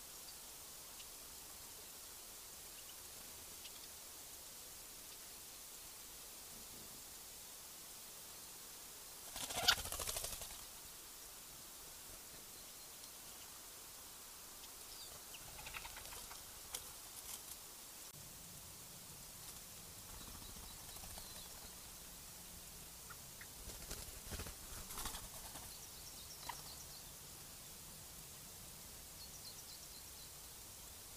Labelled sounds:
Fieldfare (Turdus pilaris)